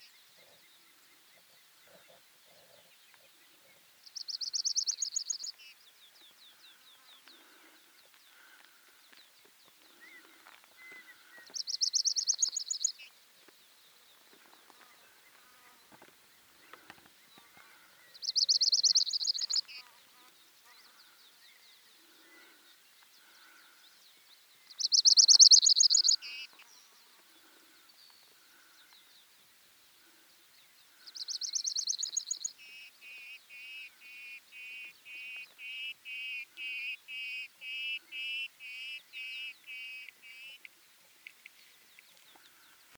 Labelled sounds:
Ochre-breasted Pipit (Anthus nattereri)
- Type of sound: song